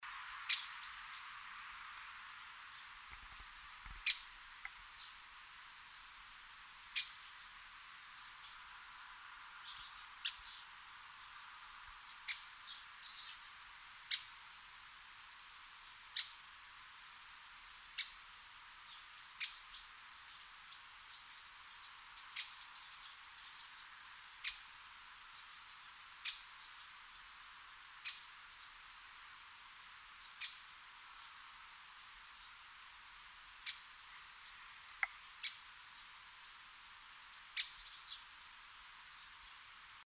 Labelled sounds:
Great Spotted Woodpecker (Dendrocopos major)
- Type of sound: call
- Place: Mammendorf, Oberbayern, Bayern, Germany
- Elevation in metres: 550
- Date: 2017-08-06 08:00